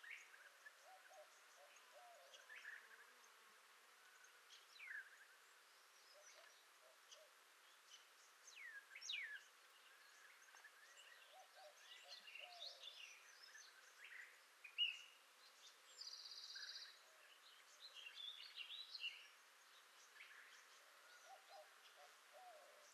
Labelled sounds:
Northern Cardinal (Cardinalis cardinalis)